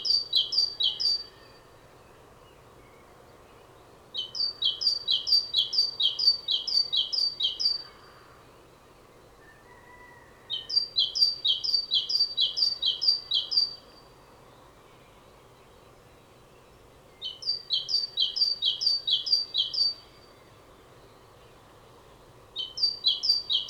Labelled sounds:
Great Tit (Parus major)
- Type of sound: call